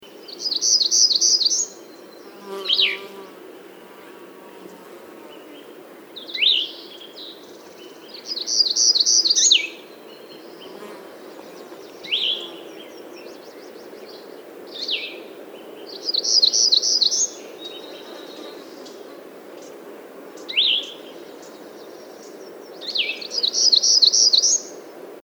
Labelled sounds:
Black-throated Grey Warbler (Setophaga nigrescens)
- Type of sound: song
- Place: Peavine Road, Placer County, California, United States
- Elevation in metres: 1600
- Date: 2015-05-27 10:50